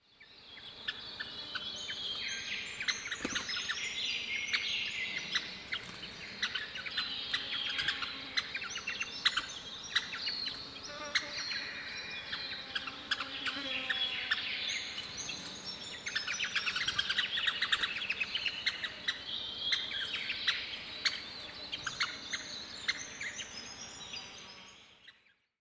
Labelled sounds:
Yellow-faced Honeyeater (Caligavis chrysops)
- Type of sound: call
- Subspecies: chrysops
- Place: Jenolan, New South Wales, Australia
- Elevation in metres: 850
- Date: 2013-11-08 09:30